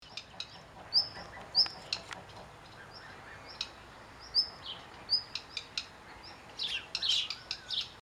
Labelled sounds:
Black Redstart (Phoenicurus ochruros)
- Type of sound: alarm call
- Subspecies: gibraltariensis
- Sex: female
- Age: adult
- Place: Toky, Pidvolochys'kyi district, Ternopil's'ka oblast, Ukraine
- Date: 2021-06-04 13:03